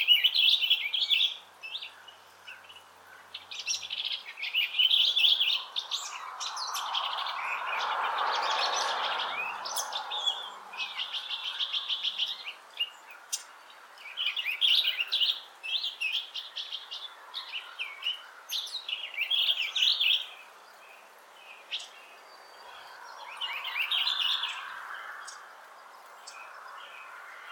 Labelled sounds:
Purple Finch (Haemorhous purpureus)
- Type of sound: song